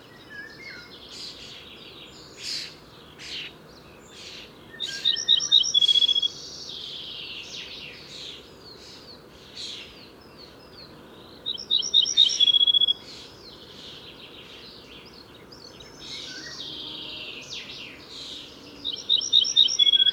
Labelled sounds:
Ortolan Bunting (Emberiza hortulana)
- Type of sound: song